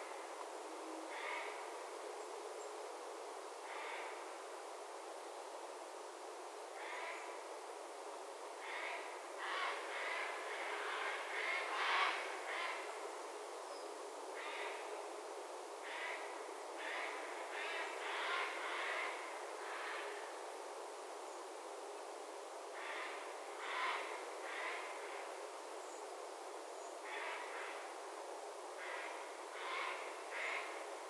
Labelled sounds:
Eurasian Jay (Garrulus glandarius)
- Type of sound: alarm call